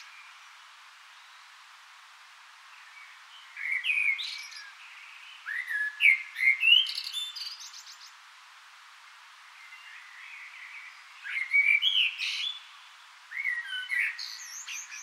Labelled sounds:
Common Blackbird (Turdus merula)
- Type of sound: song